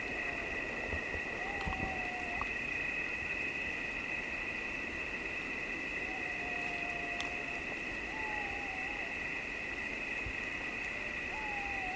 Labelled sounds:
Fea's Petrel (Pterodroma feae)
- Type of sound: call, song
- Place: Cachaco, Ribeira Brava, Cape Verde
- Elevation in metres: 650
- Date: 2022-04-17 21:00
- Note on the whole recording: same location as XC461172 and indeed a extremely cool location and great experience! There is a small path from the church where the point can easily be reached whithin c 15 min. Besides Fea's Petrel and Cape Verde Storm Petrel (XC718735 is an extract from this recording) many Oecanthus sp. and severel dogs from down the valley